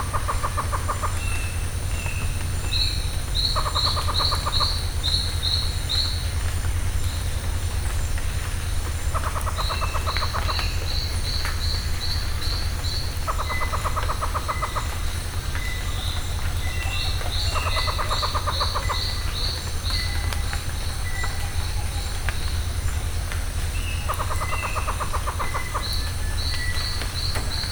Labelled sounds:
Slaty-tailed Trogon (Trogon massena)